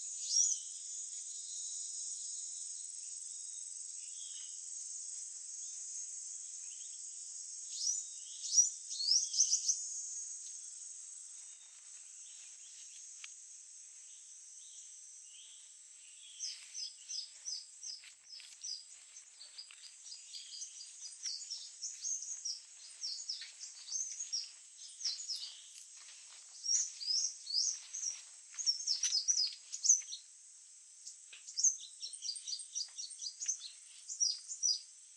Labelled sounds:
Ruby-cheeked Sunbird (Chalcoparia singalensis)
- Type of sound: song